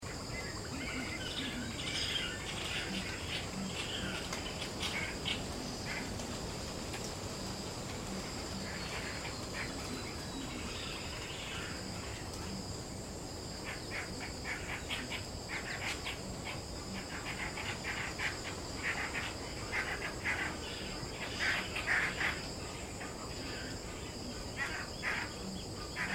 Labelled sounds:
Terrestrial Brownbul (Phyllastrephus terrestris)
- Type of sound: call
- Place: Chiredzi, Masvingo Province, Zimbabwe
- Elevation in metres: 300
- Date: 2019-12-05 04:30
- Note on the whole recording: Bird calling while feeding in leaf litter